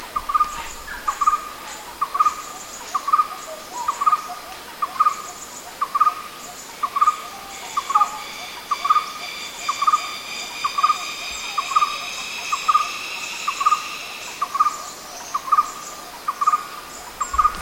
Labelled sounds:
Black-browed Barbet (Psilopogon oorti)
- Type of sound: song
- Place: The Gap, Selangor, Malaysia
- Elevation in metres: 900
- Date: 2013-09-11 14:00